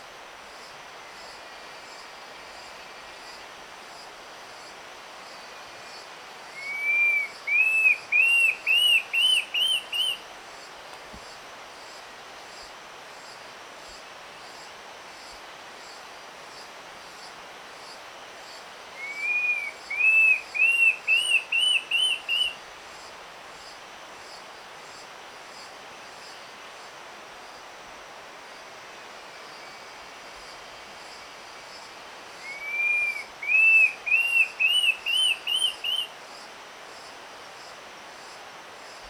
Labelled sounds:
Tufted Antshrike (Mackenziaena severa)
- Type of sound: song